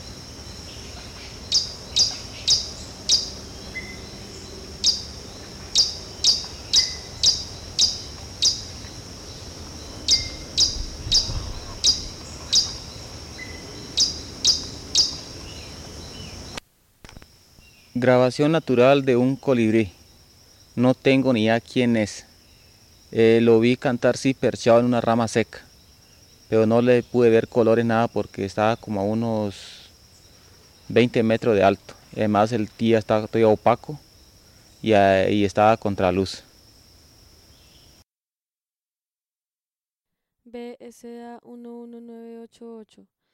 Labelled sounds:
Sparkling Violetear (Colibri coruscans)
- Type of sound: call